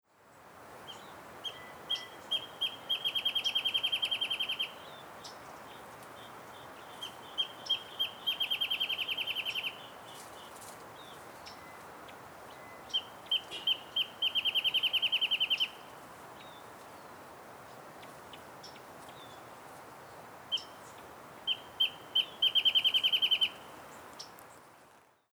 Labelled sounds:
Wrentit (Chamaea fasciata)
- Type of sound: duet, song
- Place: Vollmer Peak, Tilden RP, Contra Costa County, California, United States
- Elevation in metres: 500
- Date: 2021-11-17 10:30